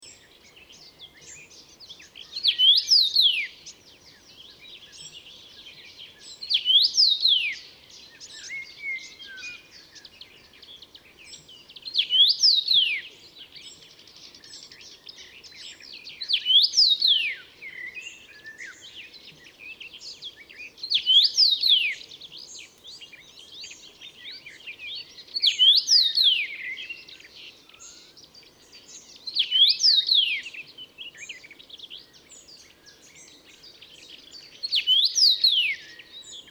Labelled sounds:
Common Rosefinch (Carpodacus erythrinus)
- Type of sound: song
- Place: Garmisch-Partenkirchen (near Murnau am Staffelsee), Upper Bavaria, Bavaria, Germany
- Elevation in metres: 700
- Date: 2014-05-29 09:00